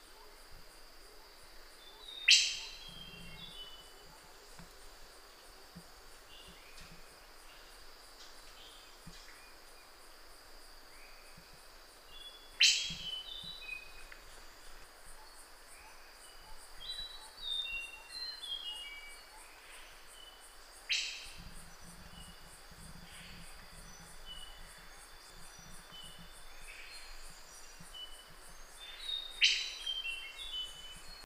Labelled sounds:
Lesser Melampitta (Melampitta lugubris)
- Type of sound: call